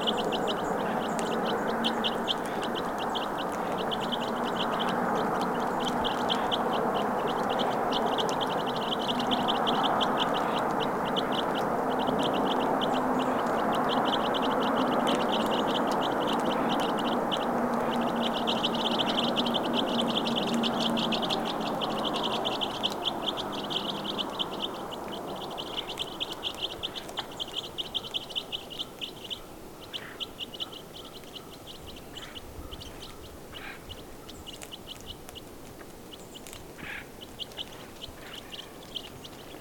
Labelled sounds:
Red Crossbill (Loxia curvirostra)
- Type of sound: flight call